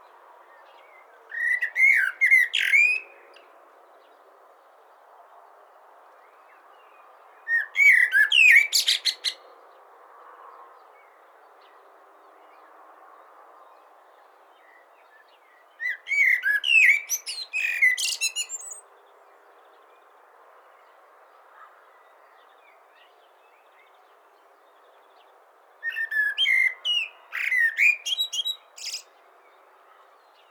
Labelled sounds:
Common Blackbird (Turdus merula)
- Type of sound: song